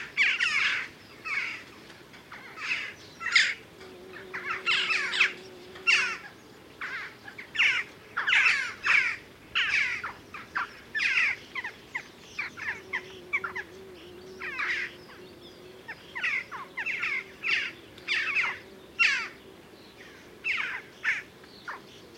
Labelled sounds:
Western Jackdaw (Coloeus monedula)
- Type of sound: call